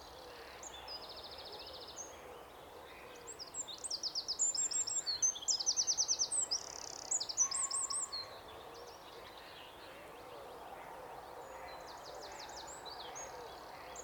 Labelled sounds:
Eurasian Wren (Troglodytes troglodytes)